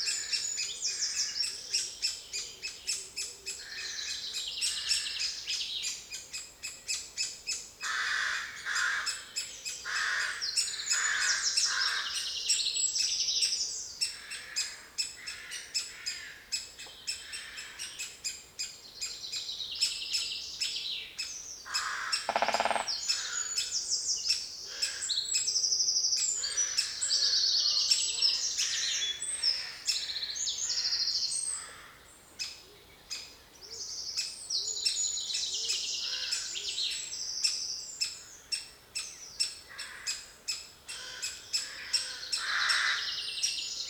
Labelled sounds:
Great Spotted Woodpecker (Dendrocopos major)